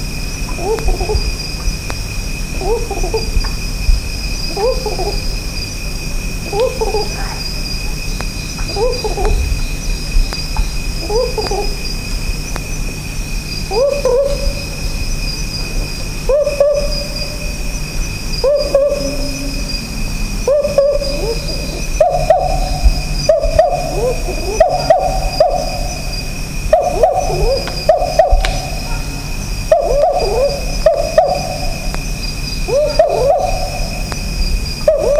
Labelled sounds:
Timor Boobook (Ninox fusca)
- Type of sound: song
- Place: Bipolo, Timor Barat, Indonesia
- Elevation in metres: 30
- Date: 2009-08-13 23:00